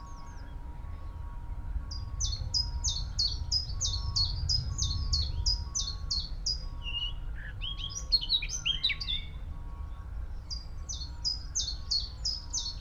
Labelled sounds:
Eurasian Blackcap (Sylvia atricapilla)
- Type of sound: song